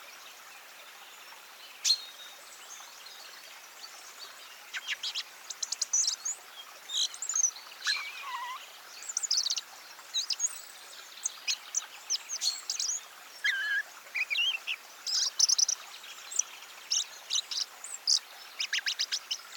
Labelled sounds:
Song Thrush (Turdus philomelos)
- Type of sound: subsong